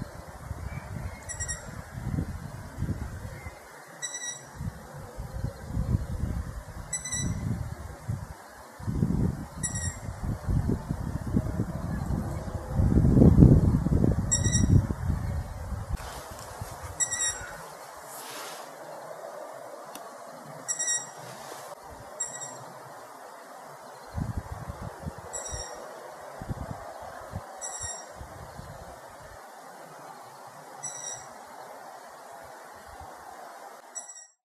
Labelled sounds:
Long-eared Owl (Asio otus)
- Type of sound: call